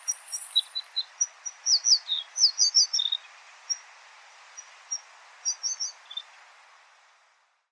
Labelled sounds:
Bluethroat (Luscinia svecica)
- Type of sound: song
- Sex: male
- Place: Litoral de Moledo, Caminha, Viana do Castelo, Portugal
- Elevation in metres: 10
- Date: 2023-03-18 11:35